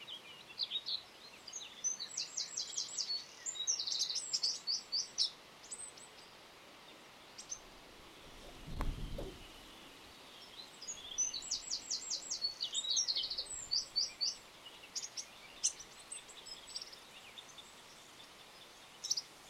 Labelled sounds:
Common Whitethroat (Curruca communis)
- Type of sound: song